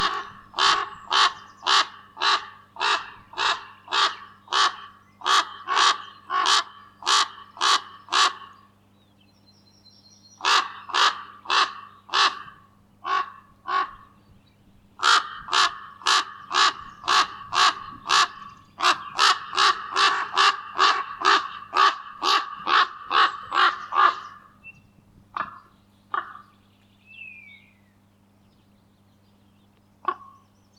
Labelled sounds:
Northern Raven (Corvus corax)
- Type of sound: alarm call
- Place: Dahme-Spreewald (near Schönefeld), Brandenburg, Germany
- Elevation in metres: 50
- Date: 2020-04-26 08:59